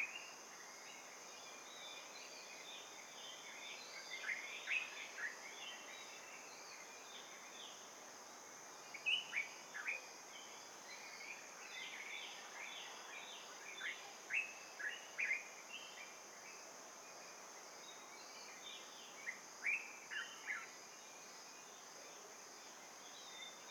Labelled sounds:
Dark-capped Bulbul (Pycnonotus tricolor)
- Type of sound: song